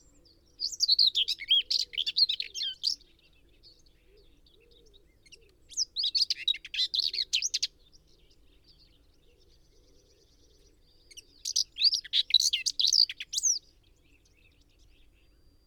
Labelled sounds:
Common Whitethroat (Curruca communis)
- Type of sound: song